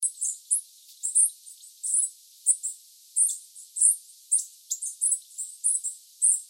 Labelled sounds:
Scarlet-bellied Mountain Tanager (Anisognathus igniventris)
- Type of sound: call
- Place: Tablas Monte Rd, Cochabamba, Bolivia
- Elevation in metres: 2700
- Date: 2015-05-09 08:00